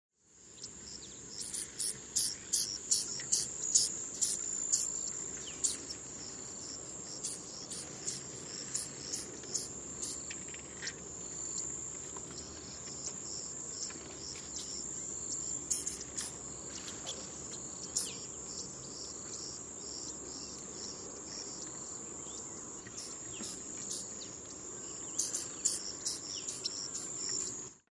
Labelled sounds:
Yellow-crowned Bishop (Euplectes afer)
- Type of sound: call
- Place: Nylsvley Nature Reserve, Limpopo, South Africa
- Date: 2013-02-03 07:00